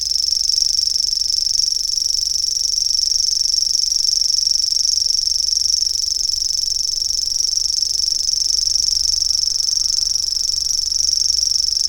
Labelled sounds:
Common Grasshopper Warbler (Locustella naevia)
- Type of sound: song